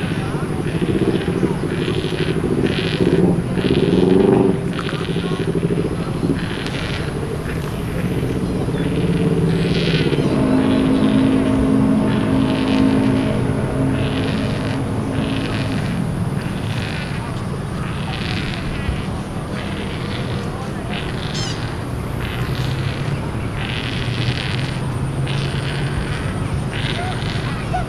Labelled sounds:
Milky Stork (Mycteria cinerea)
- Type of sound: call